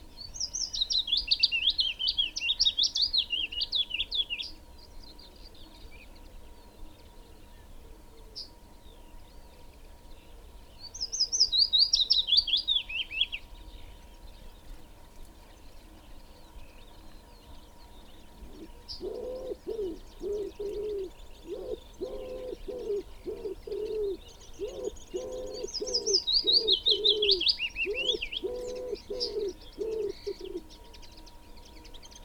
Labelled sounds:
Willow Warbler (Phylloscopus trochilus)
- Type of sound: song